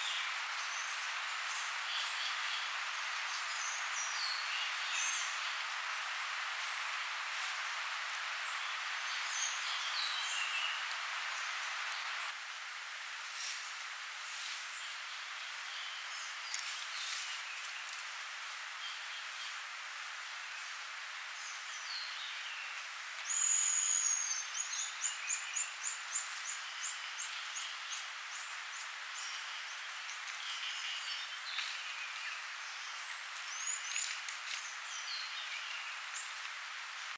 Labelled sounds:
Black-streaked Puffbird (Malacoptila fulvogularis)